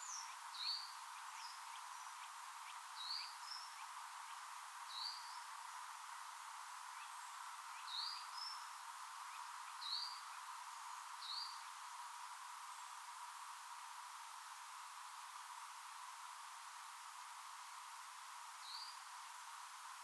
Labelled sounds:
Coal Tit (Periparus ater)
- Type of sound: alarm call